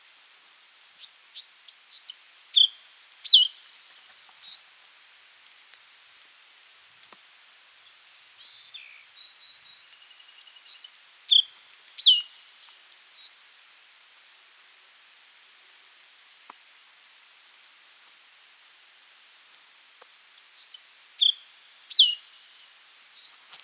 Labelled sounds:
Bewick's Wren (Thryomanes bewickii)
- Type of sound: song
- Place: JE Canyon Ranch, Las Animas County, Colorado, United States
- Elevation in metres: 1600
- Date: 2016-05-15 09:50
- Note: A Bewick's Wren at the JE Canyon Ranch